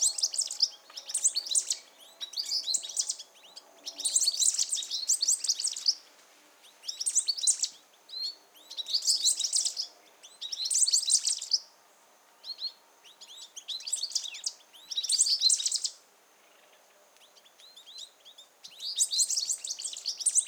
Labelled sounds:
Plumbeous Euphonia (Euphonia plumbea)